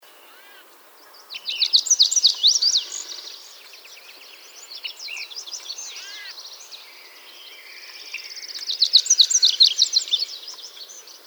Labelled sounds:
Lazuli Bunting (Passerina amoena)
- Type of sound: song
- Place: Mix Canyon, Solano County, California, United States
- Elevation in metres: 280
- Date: 2023-05-09 09:33
- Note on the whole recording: Each Laz Bunting in this series is a different individual